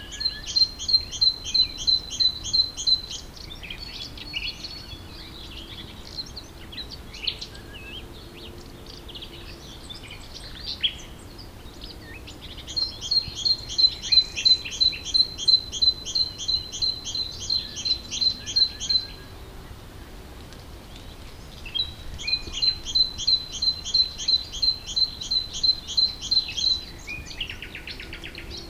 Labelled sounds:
Great Tit (Parus major)
- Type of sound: song
- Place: Biscarrosse, Landes forest, Aquitaine, France
- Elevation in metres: 20
- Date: 2015-04-24 10:30
- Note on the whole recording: Song coming from dense marshy vegetation along a canal between two lakes. Rainy weather